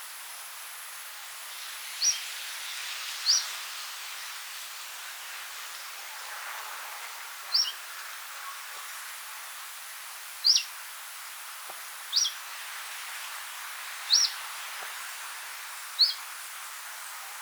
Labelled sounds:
Common Chiffchaff (Phylloscopus collybita)
- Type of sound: call